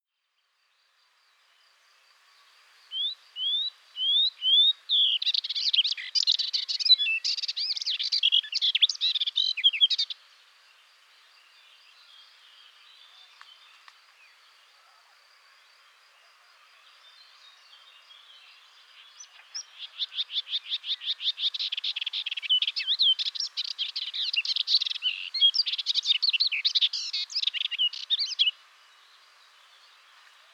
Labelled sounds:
Melodious Warbler (Hippolais polyglotta)
- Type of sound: song
- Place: Weert, Weert, Limburg, Netherlands
- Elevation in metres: 40
- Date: 2021-06-02 15:03